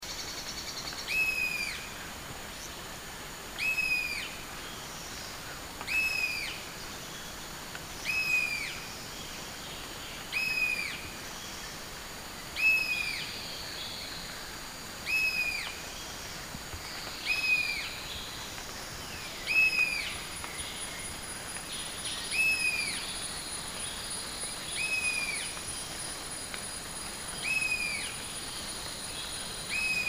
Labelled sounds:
Black-and-yellow Broadbill (Eurylaimus ochromalus)
- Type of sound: call
- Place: Rainforest Discovery Center, Sepilok, Sabah, Borneo, Malaysia
- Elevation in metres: 30
- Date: 2009-10-11 08:00